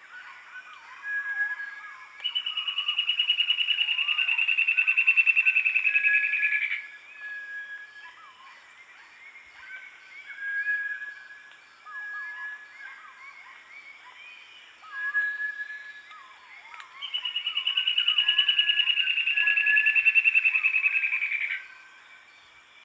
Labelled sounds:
White-browed Antbird (Myrmoborus leucophrys)